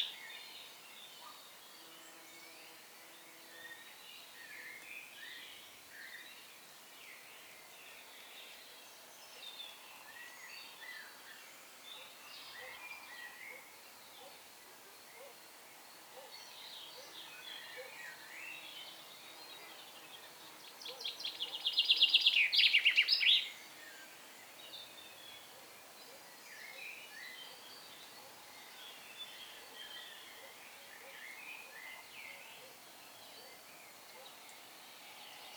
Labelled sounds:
Common Chaffinch (Fringilla coelebs)
- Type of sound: song